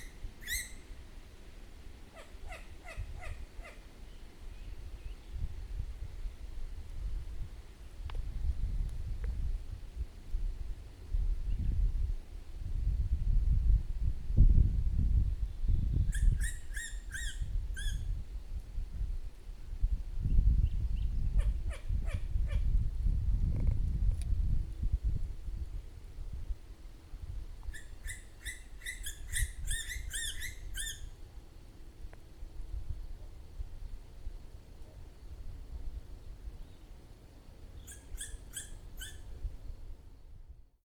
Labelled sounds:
Long-eared Owl (Asio otus)
- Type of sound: alarm call